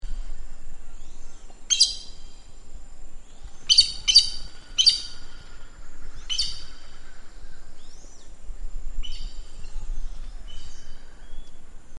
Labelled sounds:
Black-necked Aracari (Pteroglossus aracari)
- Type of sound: call
- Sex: female
- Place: Cristalino Jungle Lodge, MT, Brazil
- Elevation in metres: 260
- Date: 2011-09-23 07:32
- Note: Bird perched atop a tall snag (15m up) near the Rio Cristalino, along the Caja trail